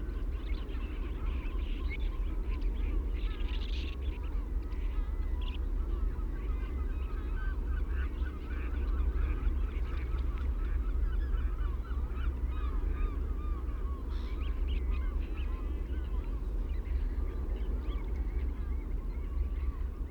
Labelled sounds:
Black-headed Gull (Chroicocephalus ridibundus)